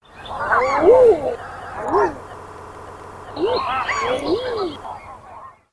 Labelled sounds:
Common Eider (Somateria mollissima)
- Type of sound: song
- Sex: male
- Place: Hurppu, Virolahti, Finland
- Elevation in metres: 0
- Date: 2009-05-17 07:00